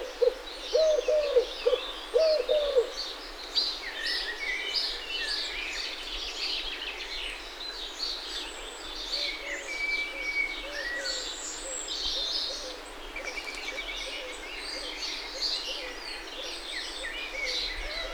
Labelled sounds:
Eurasian Collared Dove (Streptopelia decaocto)
- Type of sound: song